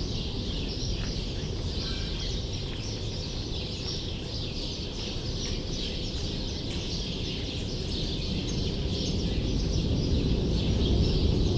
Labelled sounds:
House Sparrow (Passer domesticus)
- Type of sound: song